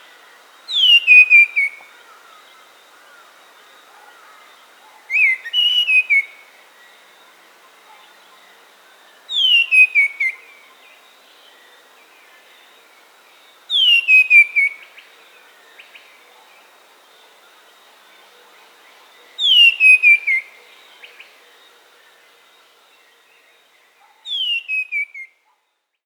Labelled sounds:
Spotted Ground Thrush (Geokichla guttata)
- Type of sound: song